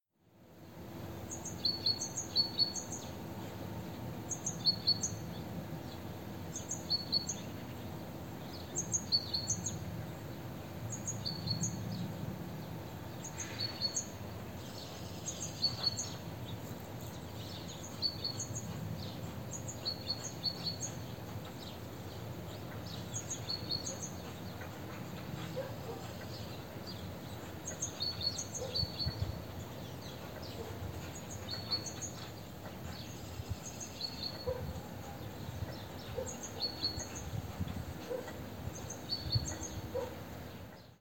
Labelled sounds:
Great Tit (Parus major)
- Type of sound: song
- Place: Soto del Real - Reserva de la biosfera Cuencas altas de los ríos Manzanares, Lozoya y Guadarrama, Spain
- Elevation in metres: 1100
- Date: 2020-02-11 14:31